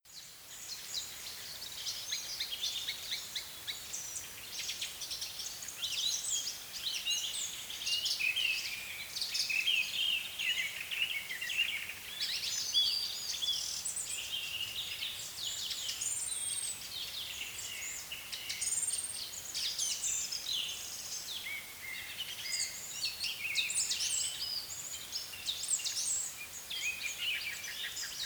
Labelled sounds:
Song Thrush (Turdus philomelos)
- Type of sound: song
- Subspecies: philomelos
- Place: Haut-Jura, Gex, Ain, France
- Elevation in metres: 1400
- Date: 2014-06-06 21:30
- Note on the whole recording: Several bird singing at dusk